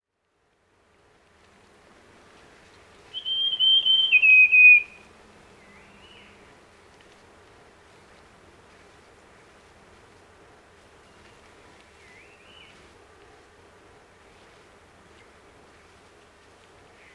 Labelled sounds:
Black-headed Sibia (Heterophasia desgodinsi)
- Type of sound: song
- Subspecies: desgodinsi
- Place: Lugu Lake, Ninglang, Yunnan, China
- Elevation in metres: 2900
- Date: 2021-07-15 08:58